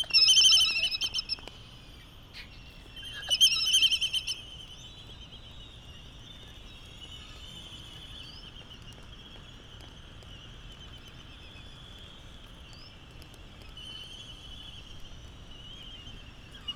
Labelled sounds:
Laysan Albatross (Phoebastria immutabilis)
- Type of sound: call